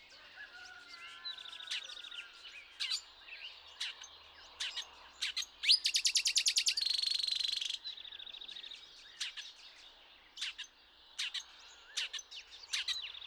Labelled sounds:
White-throated Towhee (Melozone albicollis)
- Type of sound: song